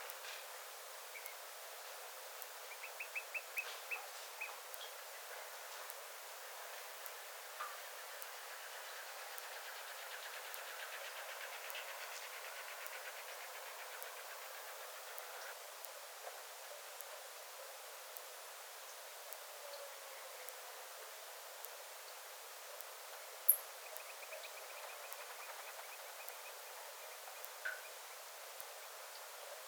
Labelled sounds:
Eurasian Dotterel (Charadrius morinellus)
- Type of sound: nocturnal flight call
- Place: Lasseubetat, Pyrénées-Atlantiques, Nouvelle-Aquitaine, France
- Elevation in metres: 300
- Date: 2023-08-18 05:42